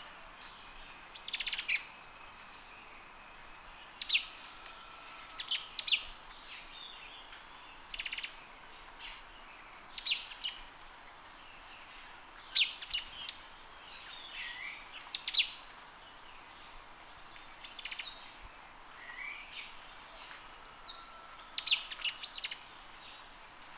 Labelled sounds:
Lemon-rumped Tanager (Ramphocelus icteronotus)
- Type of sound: song